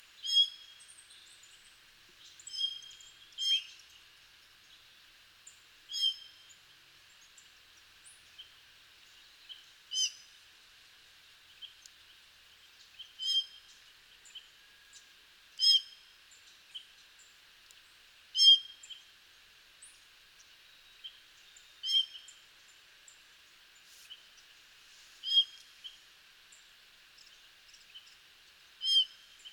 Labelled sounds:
Brown-backed Solitaire (Myadestes occidentalis)
- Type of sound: call
- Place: Аројо Секо, Xico, Veracruz, Mexico
- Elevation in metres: 1400
- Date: 2021-01-18 07:00